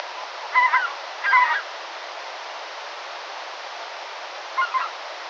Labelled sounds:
Greater White-fronted Goose (Anser albifrons)
- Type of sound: flight call
- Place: Tychy Hetmańska (near Tychy), Tychy, śląskie, Poland
- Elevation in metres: 260
- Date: 2019-03-22 00:00
- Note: Nocturnal recording in the city, ZOOM H1